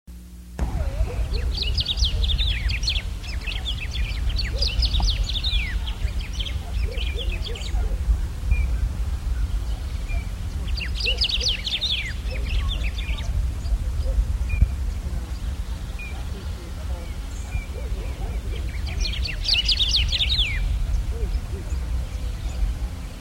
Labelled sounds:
Black-throated Saltator (Saltatricula atricollis)
- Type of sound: song
- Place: Agua Fria Road, Chapada dos Guimaraes, MT, Brazil
- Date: 2002-06-09 6:55